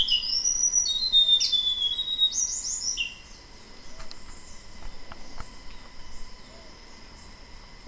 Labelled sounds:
White-browed Shortwing (Brachypteryx montana)
- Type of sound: song
- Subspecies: unknown
- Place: Lake Holon South Cotabato Mindanao, Philippines
- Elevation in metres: 1320
- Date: 2018-05-14 12:30